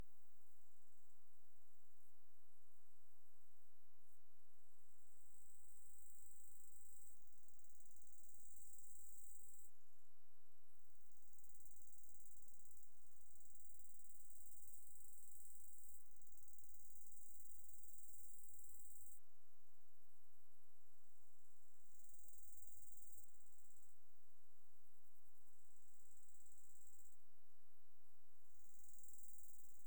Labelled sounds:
Chorthippus biguttulus
- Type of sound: calling song
- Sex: male
- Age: adult
- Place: Plasmolen, Riethorsterweg, Netherlands
- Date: 2023-08-20 16:14